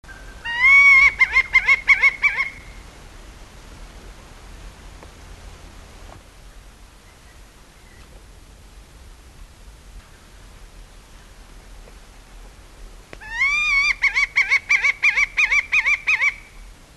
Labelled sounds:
White-tailed Hawk (Geranoaetus albicaudatus)
- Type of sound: alarm call
- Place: General location in Beni Department, Bolivia
- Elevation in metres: 125
- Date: 1999-07-27
- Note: A pair, with one bird calling (possibly the female)